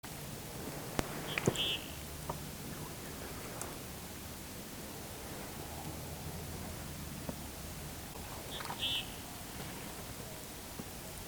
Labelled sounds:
Common Goldeneye (Bucephala clangula)
- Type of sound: song
- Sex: male
- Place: Morkinskiy rayon, Mari El Republic, Russian Federation
- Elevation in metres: 80
- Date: 2015-04-03 21:00